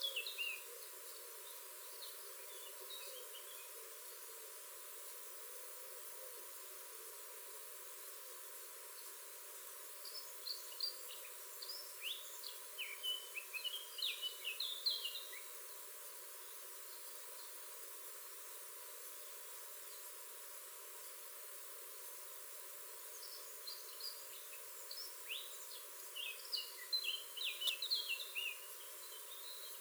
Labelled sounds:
Eurasian Blackcap (Sylvia atricapilla)
- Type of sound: song